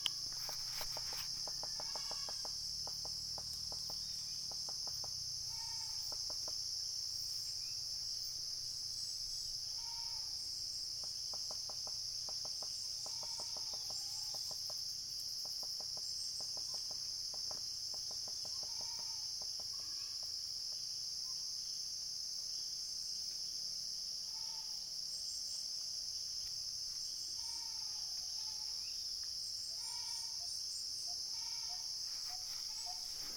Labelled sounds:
Philippine Pygmy Woodpecker (Yungipicus maculatus)
- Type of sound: drumming
- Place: Nug As Alcoy Cebu, Philippines
- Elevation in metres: 150
- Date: 2018-06-01 14:00